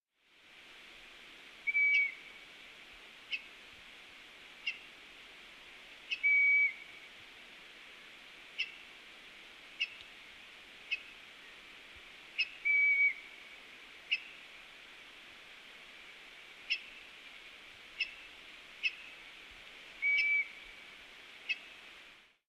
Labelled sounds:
Streak-throated Bush Tyrant (Myiotheretes striaticollis)
- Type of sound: call
- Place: Manu road high, Peru
- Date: 2009-07-19 07:30
- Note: ID certainty 100%. (Archiv. tape 541 side A track 56 seq. A)